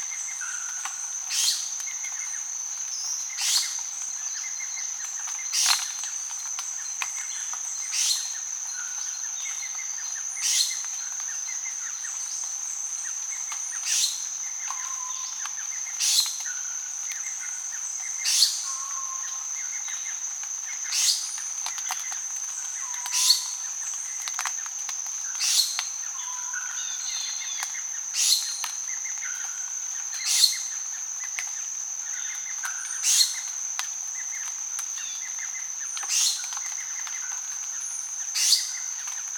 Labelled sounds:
Black-cheeked Gnateater (Conopophaga melanops)
- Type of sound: song